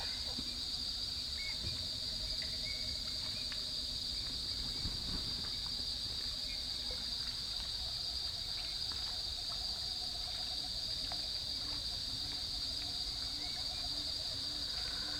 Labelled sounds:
Laughing Kookaburra (Dacelo novaeguineae)
- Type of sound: song